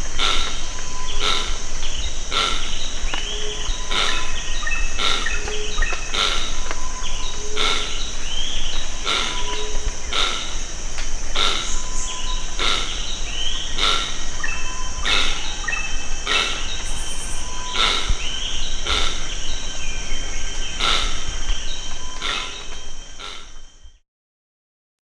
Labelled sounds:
Bornean Ground Cuckoo (Carpococcyx radiceus)
- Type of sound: alarm call